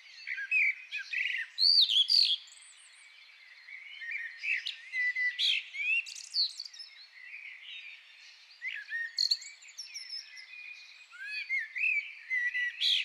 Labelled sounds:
Common Blackbird (Turdus merula)